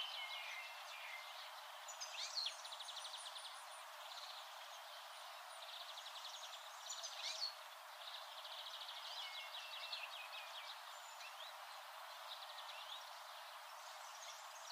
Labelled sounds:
Western Bonelli's Warbler (Phylloscopus bonelli)